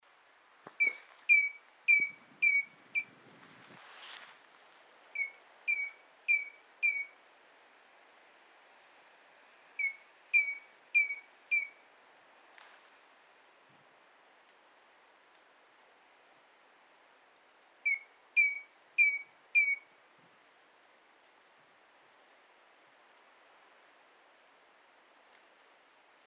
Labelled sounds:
Cajamarca Antpitta (Grallaria cajamarcae)
- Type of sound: song
- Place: Cruz Blanca, Piura, Peru
- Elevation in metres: 3100
- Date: 2014-06-17 07:00
- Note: An unseen bird vocalizing in response to playback in understory of wind-stunted ridgetop semi-humid forest. A bit of a surprising locality, certainly one of the northernmost I know for the taxon